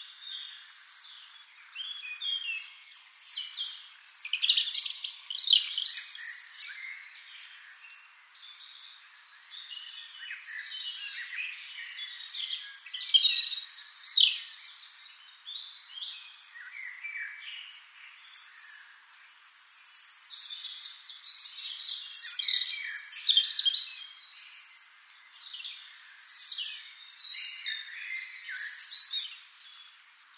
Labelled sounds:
European Robin (Erithacus rubecula)